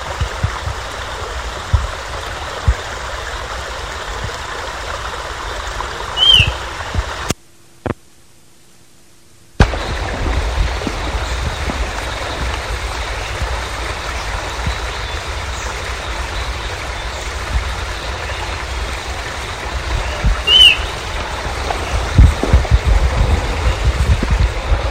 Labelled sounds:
Ochre-fronted Antpitta (Grallaricula ochraceifrons)
- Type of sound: song